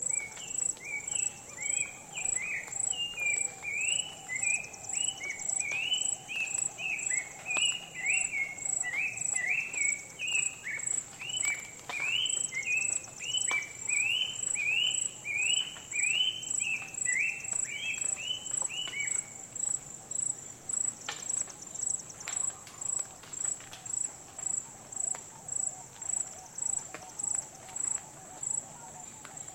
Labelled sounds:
African Thrush (Turdus pelios)
- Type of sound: song
- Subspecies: chiguancoides
- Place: Sinématiali, Korhogo, Savanes District, Ivory Coast
- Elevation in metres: 320
- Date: 2017-07-06 17:30